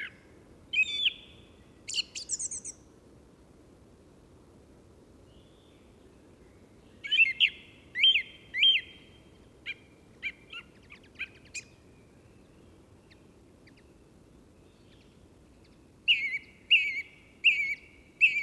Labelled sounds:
Song Thrush (Turdus philomelos)
- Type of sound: song